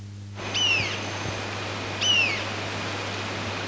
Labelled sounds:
Purus Jacamar (Galbalcyrhynchus purusianus)
- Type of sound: call
- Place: Cocha Cashu Biological Station, Manu National Park, Peru
- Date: 2001-10-02
- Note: 2 call notes. Habitat: Evergreen lowland forest, Flood plain forest. Ref: CC12A21